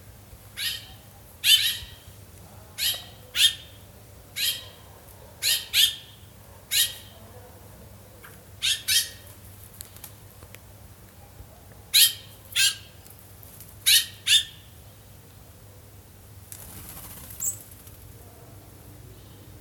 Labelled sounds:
Austral Thrush (Turdus falcklandii)
- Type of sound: flight call, subsong
- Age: adult
- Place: Neuquén, Confluencia, Neuquén, Argentina
- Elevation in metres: 260
- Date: 2020-07-12 18:25
- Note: Grabador Smartphone Motorola G5 aplicación RecForge II. Normalización y corte. Dos individuos adultos vocalizando y sobrevolando la zona